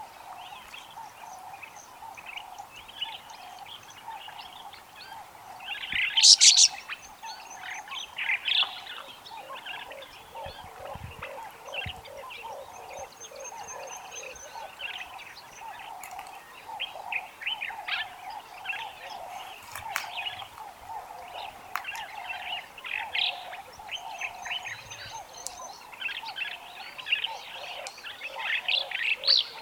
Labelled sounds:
Yellow-vented Eremomela (Eremomela flavicrissalis)
- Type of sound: call